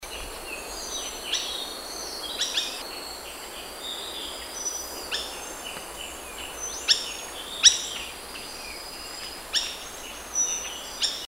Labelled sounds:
Madagascar Pratincole (Glareola ocularis)
- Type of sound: flight call
- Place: Chez Arol, Masoala NP, Madagascar
- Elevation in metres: 200
- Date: 2013-12-06 08:30